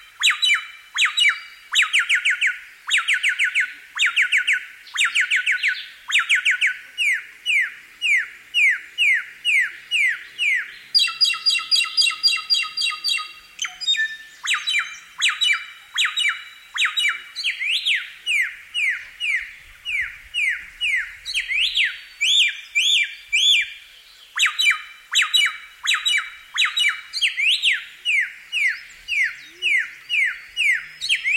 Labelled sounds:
Bare-throated Whistler (Pachycephala nudigula)
- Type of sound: song